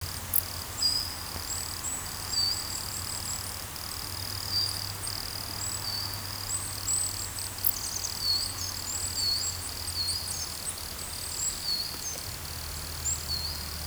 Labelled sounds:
Wood Cricket (Nemobius sylvestris)
- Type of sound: calling song
- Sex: male
- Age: adult
- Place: Belgium, W. Herbeumont, near Brebis
- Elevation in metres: 400
- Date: 1994-08-23 12:20
- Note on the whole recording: koor, op 1 meter, vaag zon+wind in bomen, 20°C, setting:6